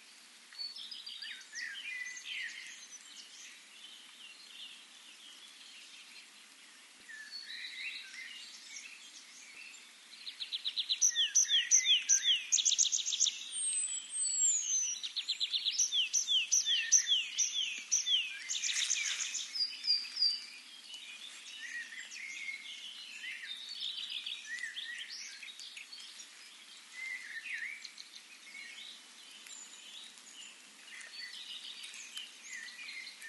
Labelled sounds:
Tree Pipit (Anthus trivialis)
- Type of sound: song